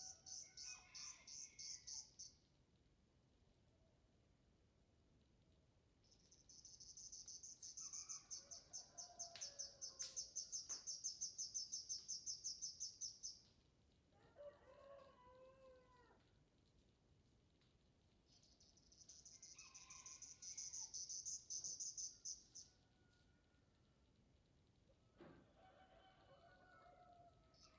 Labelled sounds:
Cyprus Wheatear (Oenanthe cypriaca)
- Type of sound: song